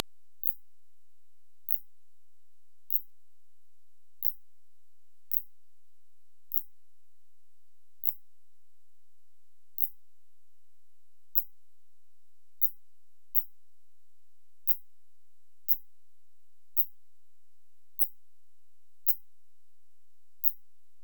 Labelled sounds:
Mediterranean Katydid (Phaneroptera nana)
- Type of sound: ? calling song
- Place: Baden-Württemberg, Heidelberg, 28 vii 2018, coll. Martina Heller, location:, Germany
- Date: 2019-08-07 20:22